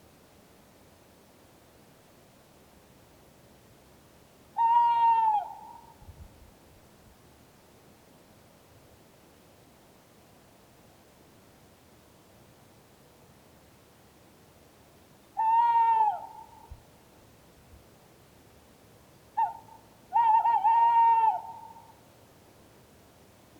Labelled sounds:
Tawny Owl (Strix aluco)
- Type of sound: song